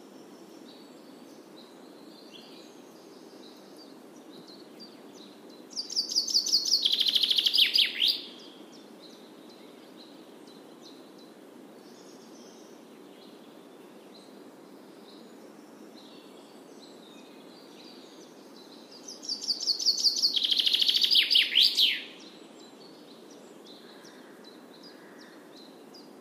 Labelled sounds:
Common Chaffinch (Fringilla coelebs)
- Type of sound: song